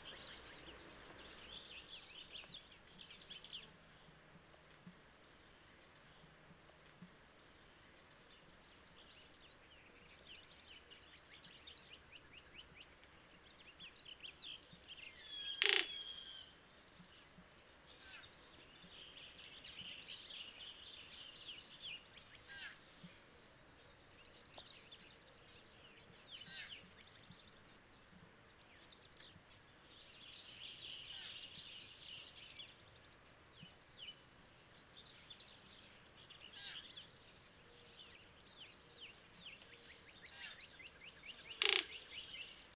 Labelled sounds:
Greater Roadrunner (Geococcyx californianus)
- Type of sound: bill rattle